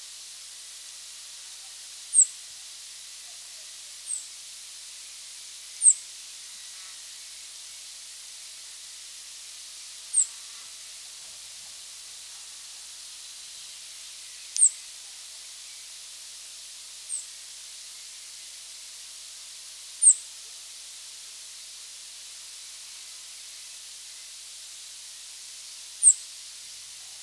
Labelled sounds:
Rock Bunting (Emberiza cia)
- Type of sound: alarm call